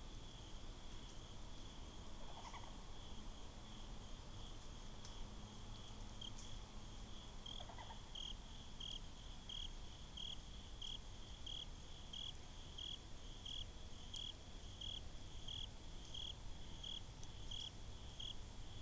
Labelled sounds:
Australian Masked Owl (Tyto novaehollandiae)